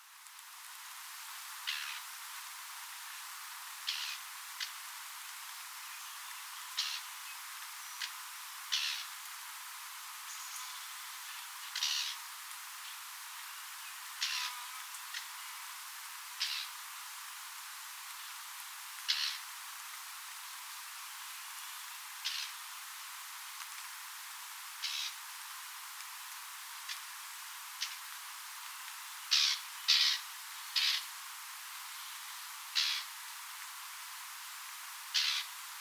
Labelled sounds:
Eurasian Reed Warbler (Acrocephalus scirpaceus)
- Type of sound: alarm call, begging call, call
- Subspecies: scirpaceus
- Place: Marais de l'Etournel, Pougny, Ain, France
- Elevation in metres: 340
- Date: 2013-08-07 09:00
- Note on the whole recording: Three types of calls by a family (2-3 young, 2-3 adults). Background noise partially filtered out